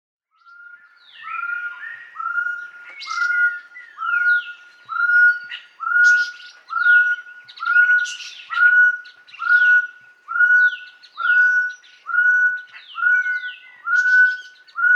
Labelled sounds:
Malayan Partridge (Arborophila campbelli)
- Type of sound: song
- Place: Telecom loop. Fraser's Hill (Bukit Fraser), Pahang, Malaysia
- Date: 2014-05-25 07:30